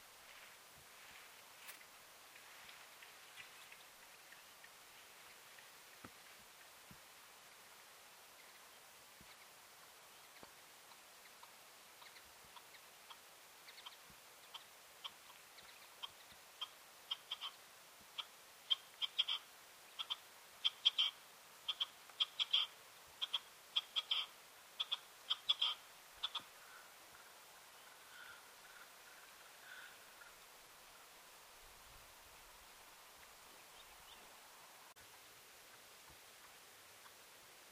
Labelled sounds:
Red-legged Partridge (Alectoris rufa)
- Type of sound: song